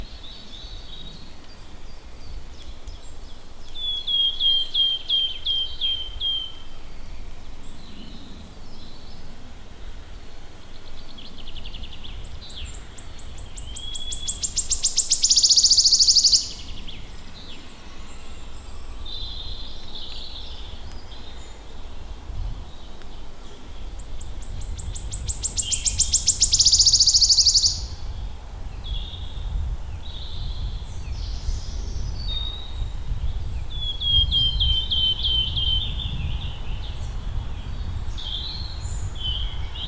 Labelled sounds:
Wood Warbler (Phylloscopus sibilatrix)
- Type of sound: song
- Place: Northumberland, England, United Kingdom
- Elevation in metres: 130
- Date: 2017-05-20 09:30